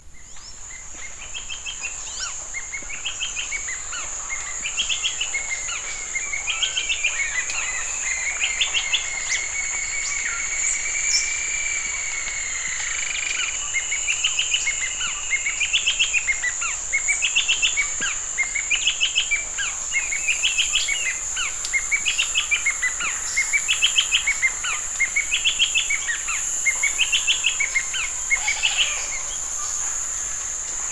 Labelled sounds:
Guianan Streaked Antwren (Myrmotherula surinamensis)
- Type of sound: song
- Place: Lower Rio Caura area, Bolivar, Venezuela
- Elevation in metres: 50
- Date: 1997-03-26 17:00
- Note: ID certainty 100%. (Archiv. tape 55 side B track 8 seq. A)